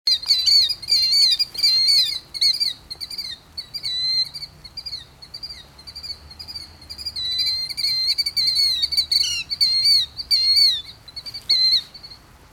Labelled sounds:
Killdeer (Charadrius vociferus)
- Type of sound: call
- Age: adult
- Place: Cajica Cundinamarca, Colombia
- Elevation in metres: 2500
- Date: 2020-09-18 14:00